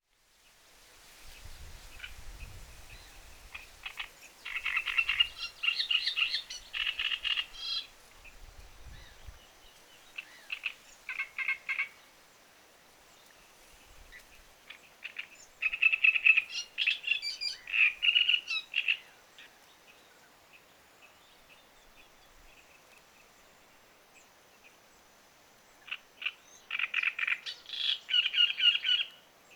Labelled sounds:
Great Reed Warbler (Acrocephalus arundinaceus)
- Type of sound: song
- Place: Marjal dels Moros (Sagunt), Valencia, Comunidad Valenciana, Spain
- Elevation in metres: 0
- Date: 2020-06-05 10:19
- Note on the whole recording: Entorno compuesto por Phragmites y Tamarix en lámina somera de agua. El ave cantaba desde un Tamarix. Sin editar